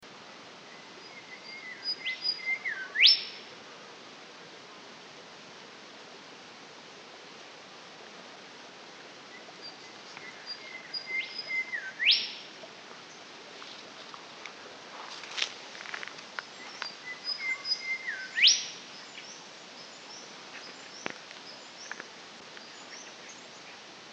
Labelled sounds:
Australian Golden Whistler (Pachycephala pectoralis)
- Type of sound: song
- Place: Dharug National Park, NSW, Australia
- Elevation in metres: 220
- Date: 1992-11-26 08:45